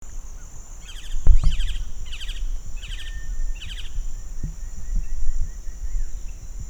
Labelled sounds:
Yellow-tufted Woodpecker (Melanerpes cruentatus)
- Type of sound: call
- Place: Ramal Seringal Cachoeira, Xapuri, Acre, Brazil
- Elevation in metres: 260
- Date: 2013-06-22 07:00